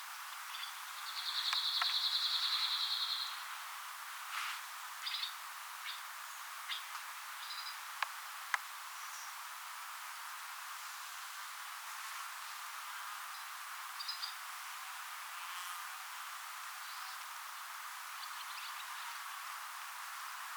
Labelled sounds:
Arctic Warbler (Phylloscopus borealis)
- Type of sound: song
- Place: Rechka Mishiha village at Baikal Ringing Station, Tankhoy, Irkutsk, Russian Federation
- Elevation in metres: 461
- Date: 2018-05-27 13:57